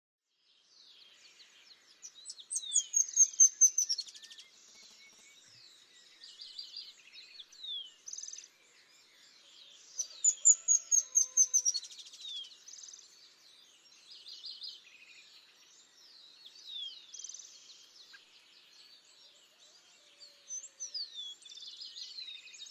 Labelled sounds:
Ash-browed Spinetail (Cranioleuca curtata)